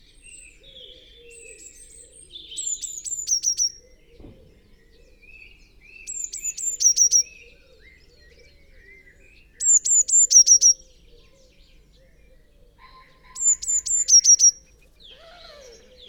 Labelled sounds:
Eurasian Blue Tit (Cyanistes caeruleus)
- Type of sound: song
- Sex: male
- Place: Ryedale District (near Helperthorpe), North Yorkshire, England, United Kingdom
- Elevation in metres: 80
- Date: 2013-05-14 04:58